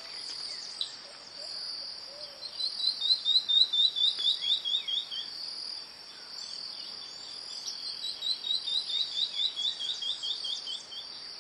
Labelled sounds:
Dusky Leaftosser (Sclerurus obscurior)